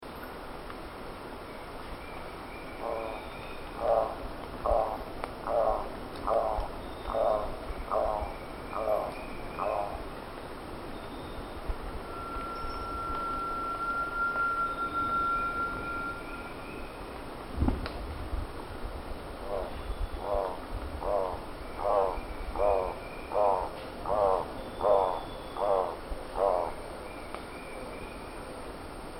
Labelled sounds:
Gould's Toucanet (Selenidera gouldii)
- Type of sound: song
- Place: Machadinho d'Oeste, Rondônia, Brazil
- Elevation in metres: 90
- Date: 2014-02-09 08:00